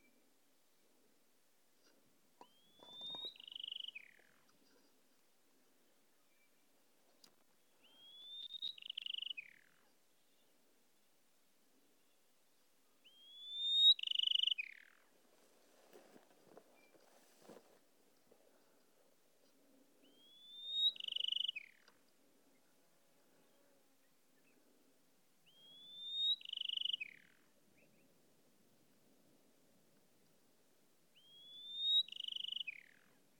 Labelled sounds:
African Rock Pipit (Anthus crenatus)
- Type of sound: song